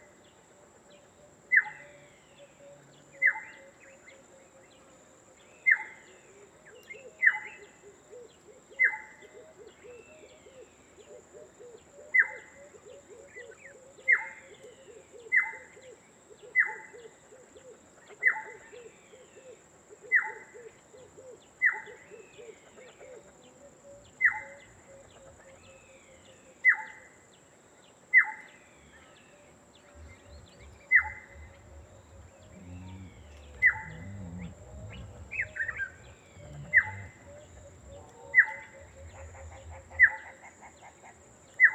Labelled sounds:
Black-headed Oriole (Oriolus larvatus)
- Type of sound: call